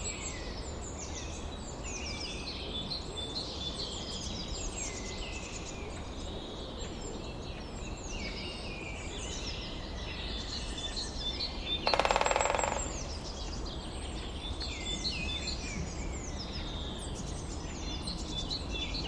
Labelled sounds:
Great Spotted Woodpecker (Dendrocopos major)
- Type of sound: drumming